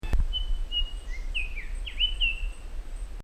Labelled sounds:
Grey Whistler (Pachycephala simplex)
- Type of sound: song
- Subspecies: peninsulae
- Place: Iron Range National Park, QLD, Australia
- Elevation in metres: 100